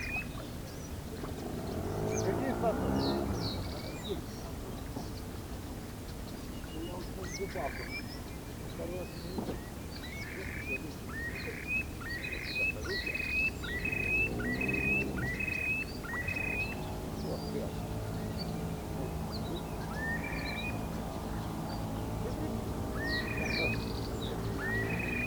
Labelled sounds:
Common Reed Bunting (Emberiza schoeniclus)
- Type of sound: song